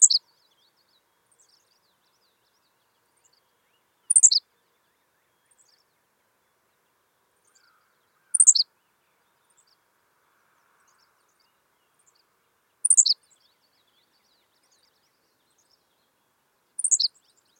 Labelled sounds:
Henslow's Sparrow (Centronyx henslowii)
- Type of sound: song